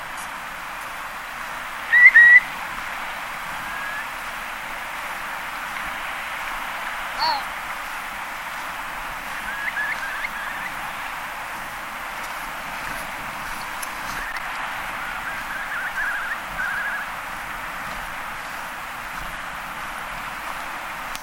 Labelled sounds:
Eurasian Curlew (Numenius arquata)
- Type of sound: call, song
- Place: Modhva Beach, Gujarat, India
- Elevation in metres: 0
- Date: 2016-01-21 09:00